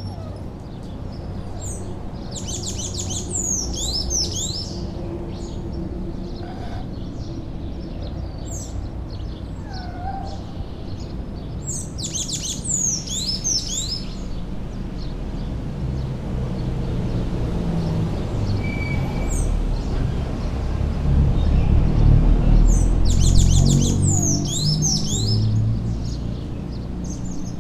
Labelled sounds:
Sayaca Tanager (Thraupis sayaca)
- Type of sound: song